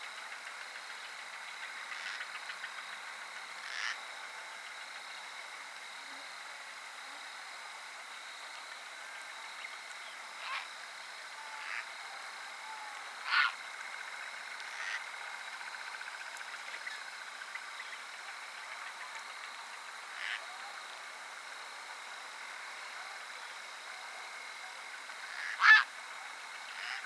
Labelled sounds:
Marsh Owl (Asio capensis)
- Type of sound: song